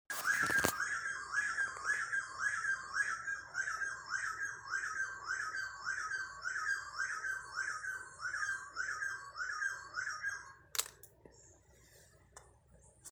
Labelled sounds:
Rufous-breasted Wood Quail (Odontophorus speciosus)
- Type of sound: después de poner reclamo
- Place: Puerto Minero, Zamora-Chinchipe, Ecuador
- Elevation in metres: 1200
- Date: 2021-10-29 07:30